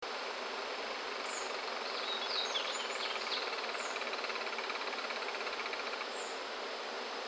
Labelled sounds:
Squirrel Cuckoo (Piaya cayana)
- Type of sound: bill snapping
- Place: Antônio Olinto, Paraná, Brazil
- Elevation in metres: 800
- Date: 2016-03-12 07:30
- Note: FCF1615 - Fonoteca Casa da Floresta